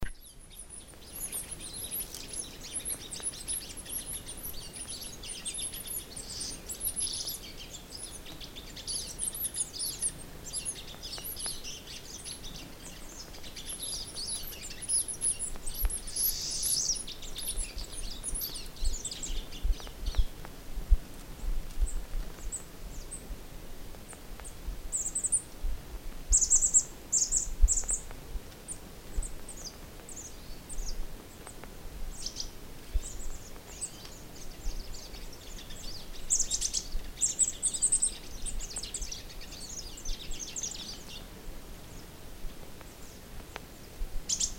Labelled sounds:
Pine Siskin (Spinus pinus)
- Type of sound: call
- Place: Lake Macdonald area GNP, Flathead County, Montana, United States
- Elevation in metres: 950
- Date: 2015-03-06 12:15